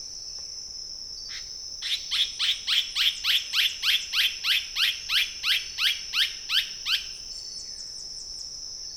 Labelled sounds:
Plain-winged Woodcreeper (Dendrocincla turdina)
- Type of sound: song
- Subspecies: taunayi
- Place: Serra do Quengo, Usina Frei Caneca, Jaqueira, Pernambuco, Brazil
- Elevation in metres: 750
- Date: 2023-11-20 05:12